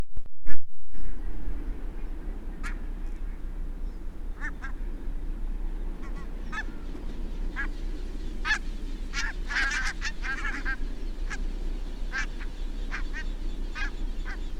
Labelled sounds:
Barnacle Goose (Branta leucopsis)
- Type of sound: flight call
- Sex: female, male
- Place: Suffolk Coastal District, Suffolk, England, United Kingdom
- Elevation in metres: 0
- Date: 2012-09-09 06:10
- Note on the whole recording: Barnacle geese flight calls ... not filtered ... parabolic